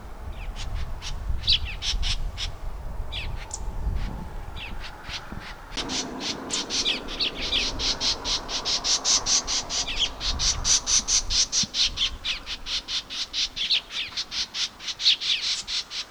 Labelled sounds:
Red-headed Finch (Amadina erythrocephala)
- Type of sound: call